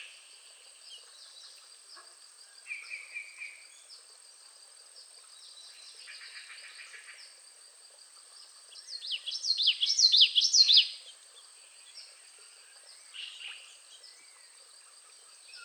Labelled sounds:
Common Yellowthroat (Geothlypis trichas)
- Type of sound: song